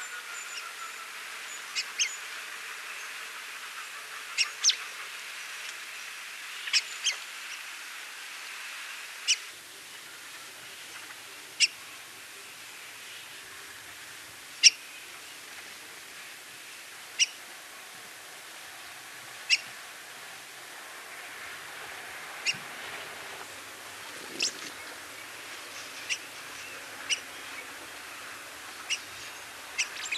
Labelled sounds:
Diuca Finch (Diuca diuca)
- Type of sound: call